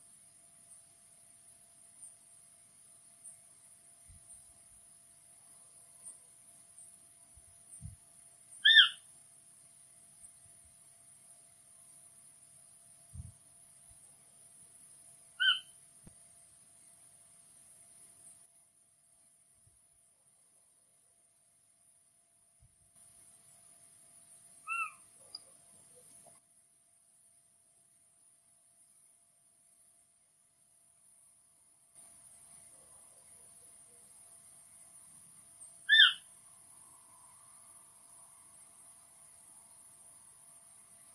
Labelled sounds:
Eurasian Scops Owl (Otus scops)